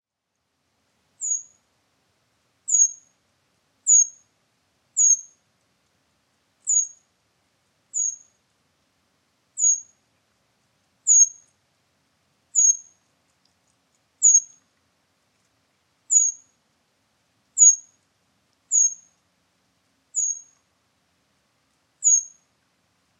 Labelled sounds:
Eurasian Treecreeper (Certhia familiaris)
- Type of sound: call
- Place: Sönnerstgrundet, Umeå, Västerbottens län, Sweden
- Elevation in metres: 0
- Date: 2023-10-29 10:00